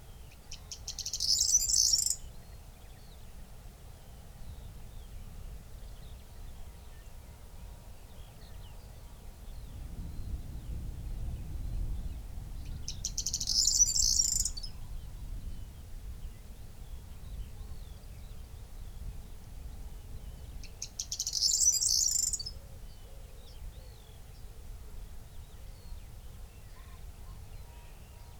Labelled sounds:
Corn Bunting (Emberiza calandra)
- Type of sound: song